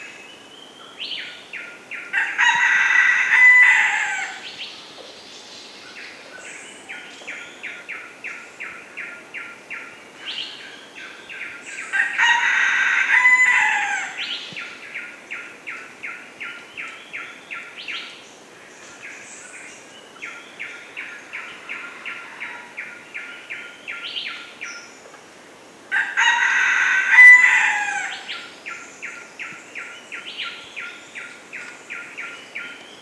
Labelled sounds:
Red Junglefowl (Gallus gallus)
- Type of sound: song
- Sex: male
- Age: adult
- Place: Puerto Princesa Subterranean NP, Sabang, Palawan, Philippines
- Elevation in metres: 20
- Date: 1985-04-05 07:45
- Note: One ♂ replying to second bird in distance, in primary forest on top of ridge